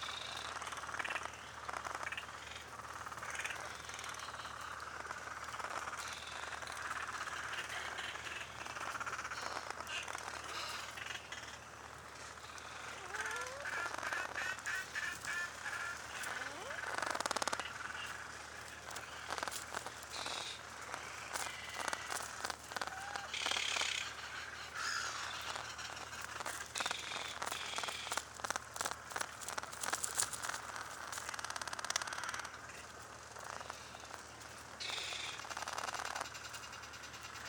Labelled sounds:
Black Noddy (Anous minutus)
- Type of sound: call